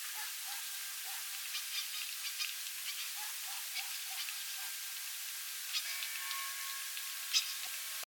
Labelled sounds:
Common Starling (Sturnus vulgaris)
- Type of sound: nocturnal flight call
- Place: Solsonès (near Solsona), Lleida, Catalunya, Spain
- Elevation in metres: 700
- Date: 2021-03-23 00:30